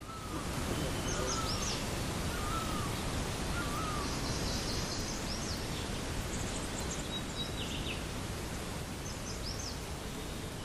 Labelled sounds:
Ashy-throated Warbler (Phylloscopus maculipennis)
- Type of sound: song
- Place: Sapa Botanical Gardens, Vietnam
- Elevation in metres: 1600
- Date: 2009-04-06 07:30